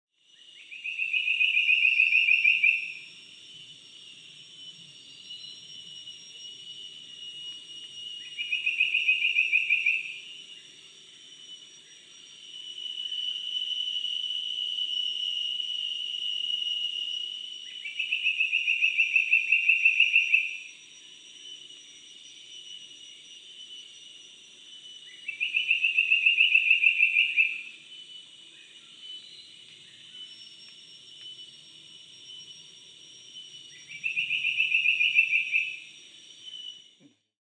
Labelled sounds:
Blyth's Paradise Flycatcher (Terpsiphone affinis)
- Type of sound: song
- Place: River trail. Taman Negara, Pahang, Malaysia
- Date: 2014-05-30 13:00